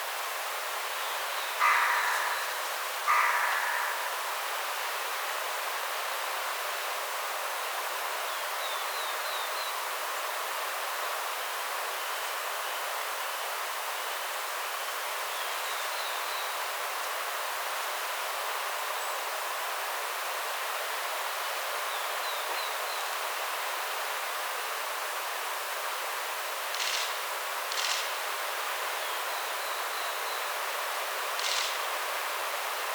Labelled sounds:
Carrion Crow (Corvus corone)
- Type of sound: call